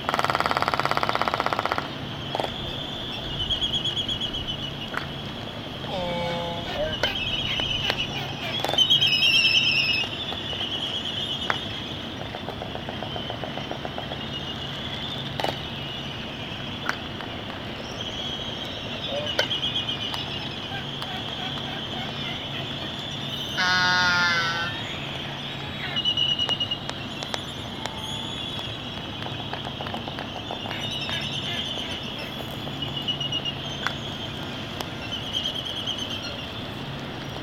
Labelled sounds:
Laysan Albatross (Phoebastria immutabilis)